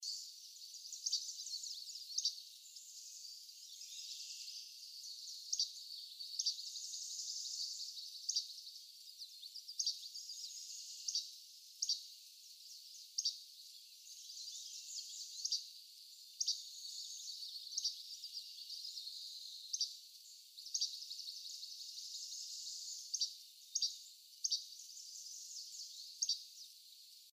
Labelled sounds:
Least Flycatcher (Empidonax minimus)
- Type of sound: song
- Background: Vireo gilvus (Warbling Vireo)
- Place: Watts Flats Wildlife Management Area, Harmony Township (near Panama), Chautauqua County, New York, United States
- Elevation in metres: 440
- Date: 2019-05-09 07:30
- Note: 10db boost & High Pass Filter Used